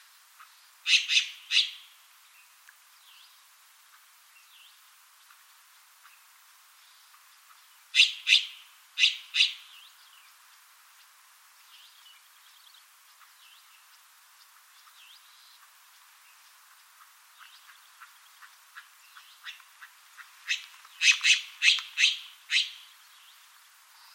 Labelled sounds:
Mexican Jay (Aphelocoma wollweberi)
- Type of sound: call
- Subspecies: couchii
- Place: Pinnacles Trail, Big Bend NP, Brewster Co. TX, United States
- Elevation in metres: 1600
- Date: 2015-03-26 09:00